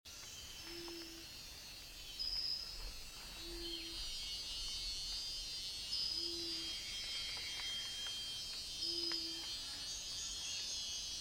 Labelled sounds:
Ruddy Quail-Dove (Geotrygon montana)
- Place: PNN Chiribiquete, sararamano, Colombia
- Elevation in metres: 350
- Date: 2000-01-04